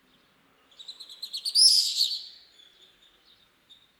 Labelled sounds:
Pallid Swift (Apus pallidus)
- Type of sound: call
- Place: Coria del Río, Sevilla, Andalucía, Spain
- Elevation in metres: 0
- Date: 2018-06-16 08:00